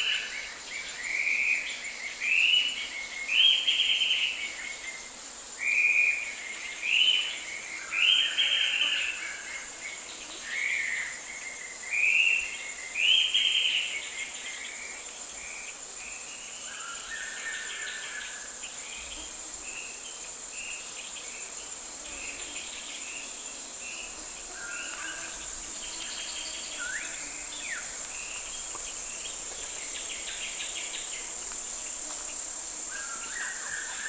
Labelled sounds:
White-breasted Mesite (Mesitornis variegatus)
- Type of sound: song